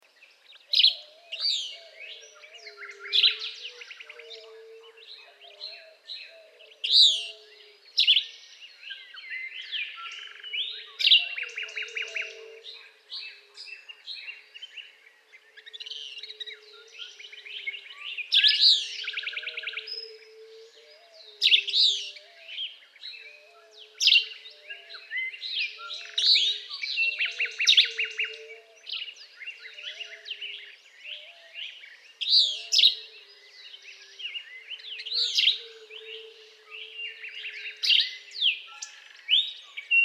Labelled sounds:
Yellow-green Vireo (Vireo flavoviridis)
- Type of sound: song
- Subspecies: hypoleucus
- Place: Arroyo La Aduana, Álamos, Sonora, Mexico
- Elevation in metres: 500
- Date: 2019-07-23 06:24
- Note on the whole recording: individual no 2 recorded on this date; took off at end